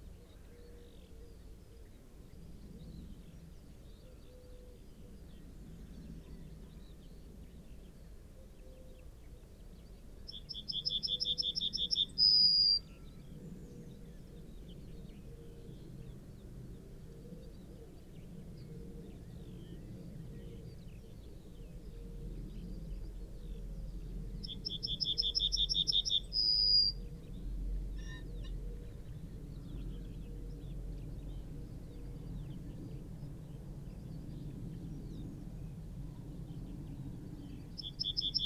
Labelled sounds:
Yellowhammer (Emberiza citrinella)
- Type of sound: song